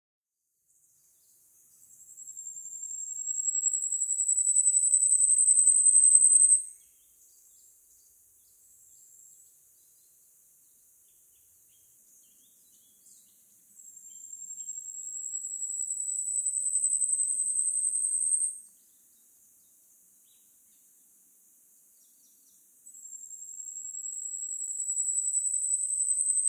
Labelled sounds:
Asian Stubtail (Urosphena squameiceps)
- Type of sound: song
- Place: Kirishima forest, Japan
- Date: 2015-05-24 14:30